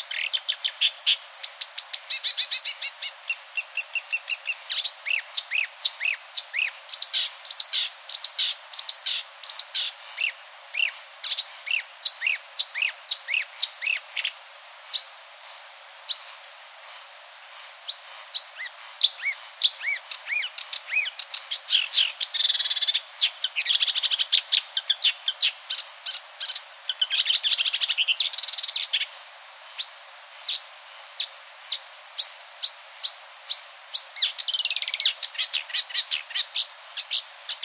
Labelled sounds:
Marsh Warbler (Acrocephalus palustris)